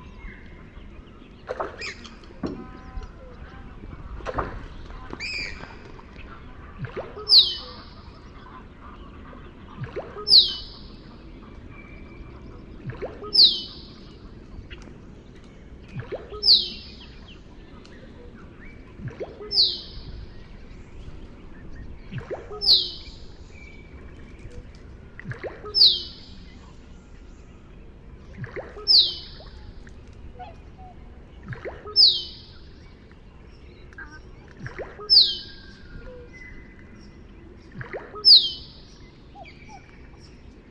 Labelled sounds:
Musk Duck (Biziura lobata)
- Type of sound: song
- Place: Murray Valley National Park--Gulpa Creek Reed Beds, New South Wales, Australia
- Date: 2023-10-15 16:00
- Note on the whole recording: Full display of male